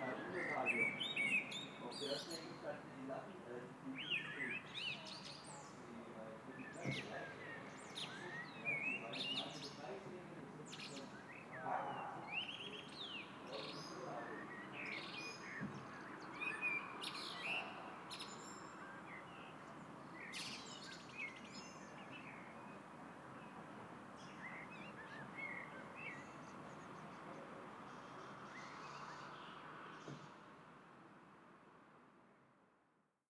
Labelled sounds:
Common Blackbird (Turdus merula)
- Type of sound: song